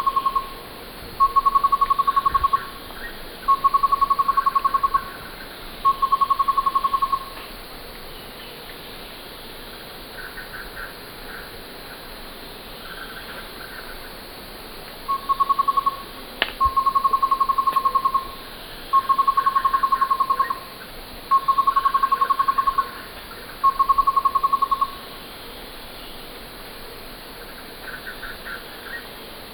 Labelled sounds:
Yellow-rumped Tinkerbird (Pogoniulus bilineatus)
- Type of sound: song